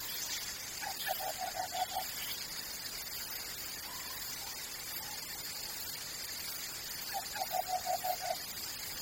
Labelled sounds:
Fluffy-backed Tit-Babbler (Macronus ptilosus)
- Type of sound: song
- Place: Paya Maga, Sarawak, Borneo, Malaysia
- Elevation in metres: 900
- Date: 2015-04-02 15:30